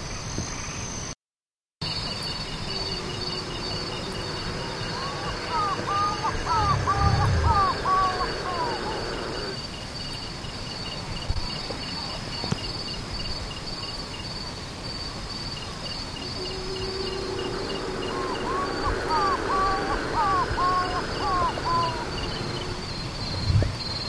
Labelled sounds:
Giant Snipe (Gallinago undulata)